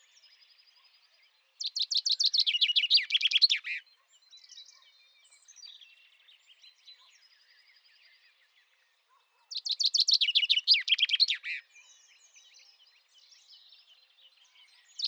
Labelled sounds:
Common Chaffinch (Fringilla coelebs)
- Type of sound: song
- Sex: male
- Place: Mézières-en-Brenne, Indre, Centre-Val de Loire, France
- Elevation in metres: 110
- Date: 2021-04-14 07:12